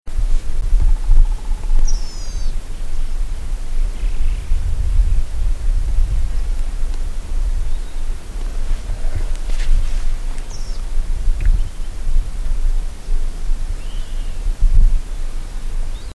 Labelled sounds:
Yellowish Pipit (Anthus lutescens)
- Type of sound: song
- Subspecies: lutescens
- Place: Paragominas, PA, Brazil, Bacia 274
- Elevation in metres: 274
- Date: 2010-10-06 07:02
- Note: mechanised agriculture